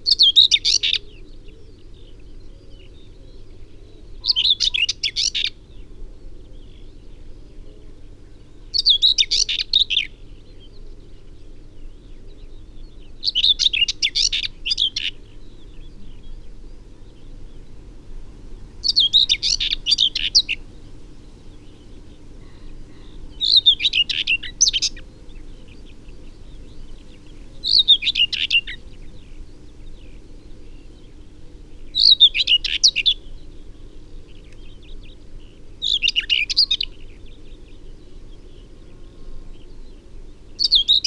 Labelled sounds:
Common Whitethroat (Curruca communis)
- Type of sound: song